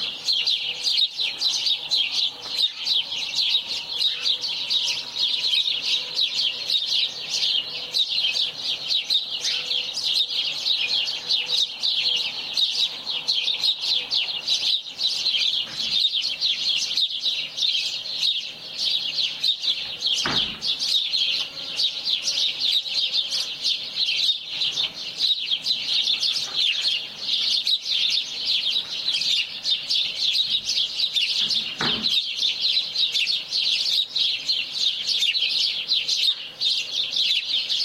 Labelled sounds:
House Sparrow (Passer domesticus)
- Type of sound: call